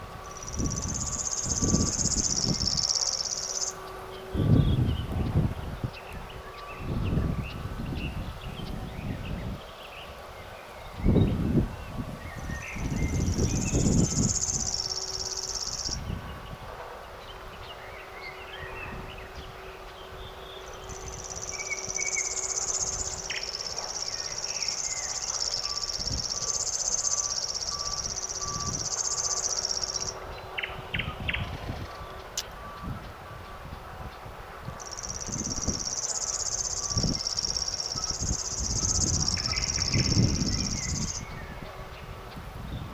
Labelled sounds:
River Warbler (Locustella fluviatilis)
- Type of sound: song
- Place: Fågelmärkningen Gävle, Gävleborgs län, Sweden
- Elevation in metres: 0
- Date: 2021-06-02 14:30